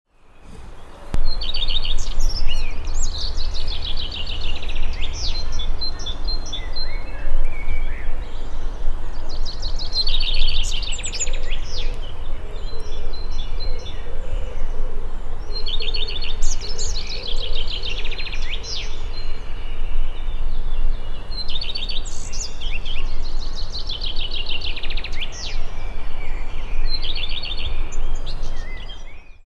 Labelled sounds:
Common Redstart (Phoenicurus phoenicurus)
- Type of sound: song
- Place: domaine de Coudrée, Guidou, Sciez (74), France
- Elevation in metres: 380
- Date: 2013-05-05